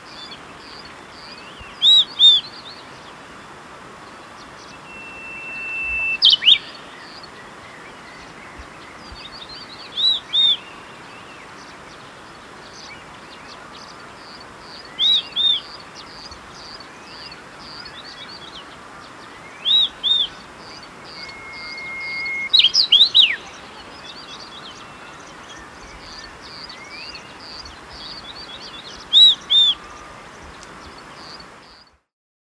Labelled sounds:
Brown Parrotbill (Cholornis unicolor)
- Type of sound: call